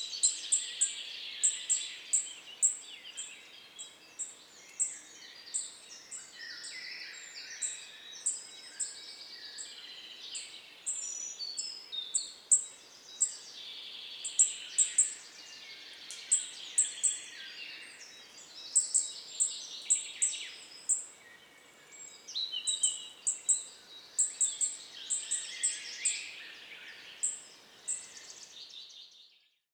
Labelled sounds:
Hawfinch (Coccothraustes coccothraustes)
- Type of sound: call